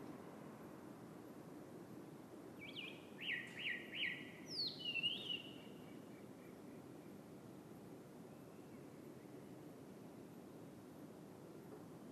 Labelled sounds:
Chinese Blackbird (Turdus mandarinus)